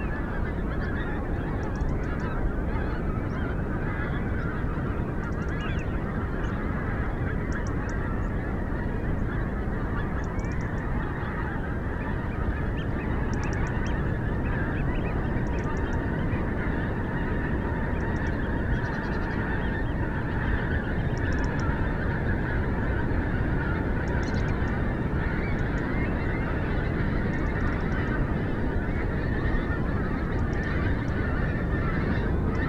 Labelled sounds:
Pink-footed Goose (Anser brachyrhynchus)